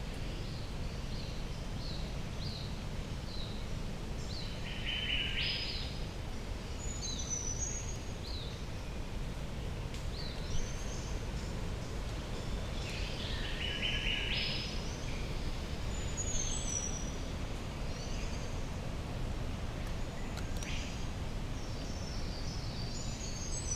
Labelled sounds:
Grey Fantail (Rhipidura albiscapa)
- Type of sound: song